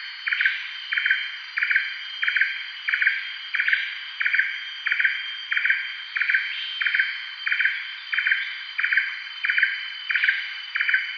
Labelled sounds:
Blue-eared Barbet (Psilopogon duvaucelii)
- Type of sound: song